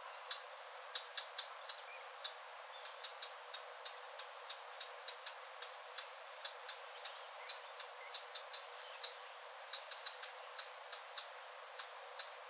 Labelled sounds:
Eurasian Blackcap (Sylvia atricapilla)
- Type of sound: alarm call